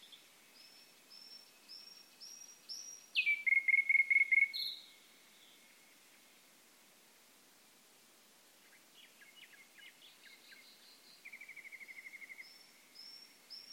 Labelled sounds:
Common Nightingale (Luscinia megarhynchos)
- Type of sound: song